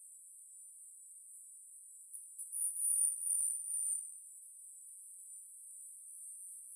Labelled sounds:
Pectoral Sparrow (Arremon taciturnus)
- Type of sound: song
- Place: Quesnel - Macouria-tonate, French Guiana
- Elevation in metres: 40
- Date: 2023-04-30 07:00